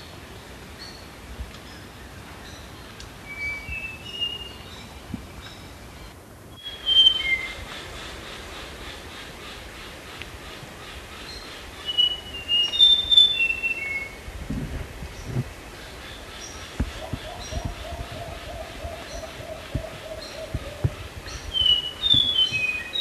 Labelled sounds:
Lesser Ground Robin (Amalocichla incerta)
- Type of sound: song
- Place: Baily bridge, below Tari Gap, Southern Highlands, Papua New Guinea
- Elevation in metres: 2460
- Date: 2006-12-27 06:55
- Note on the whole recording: Seen. Ref.: NK (A 604-622, -639, -658)